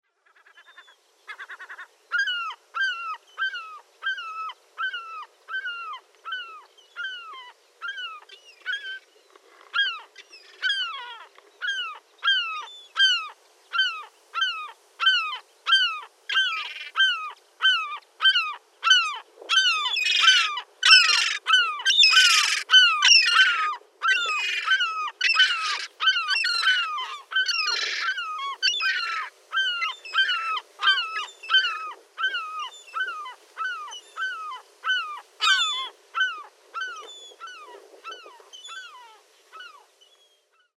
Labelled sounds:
European Herring Gull (Larus argentatus)
- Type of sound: call
- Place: Ouddorp, Goeree-Overflakkee, Zuid-Holland, Netherlands
- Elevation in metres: 0
- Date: 2019-08-01 07:00